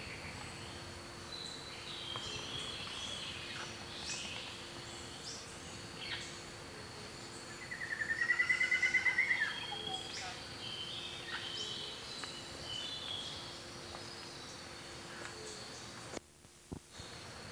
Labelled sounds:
Rusty-breasted Antpitta (Grallaricula ferrugineipectus)
- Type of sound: song